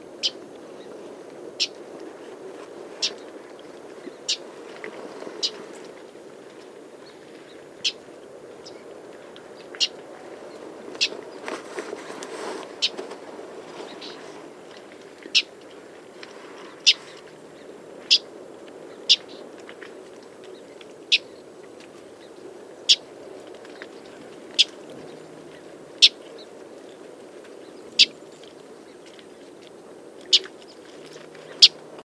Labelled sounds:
Common Yellowthroat (Geothlypis trichas)
- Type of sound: call